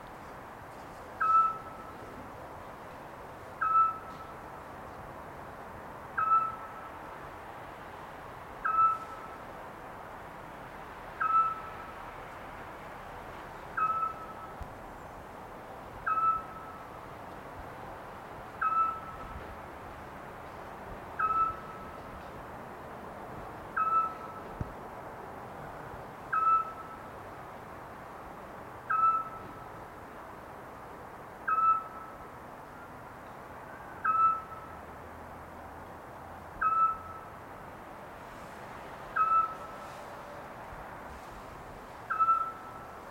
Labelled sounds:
Eurasian Scops Owl (Otus scops)
- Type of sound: song
- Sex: male
- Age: adult
- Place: Delft, Delft, Zuid-Holland, Netherlands
- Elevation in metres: 0
- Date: 2021-05-25 23:30